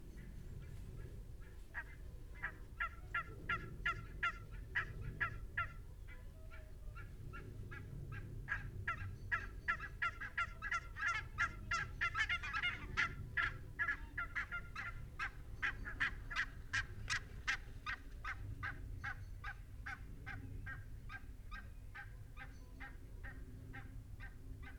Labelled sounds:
Barnacle Goose (Branta leucopsis)
- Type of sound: call, flight call
- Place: Caerlaverock WWT, Dumfriesshire, Scotland, United Kingdom
- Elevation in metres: 10
- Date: 2022-01-31 07:24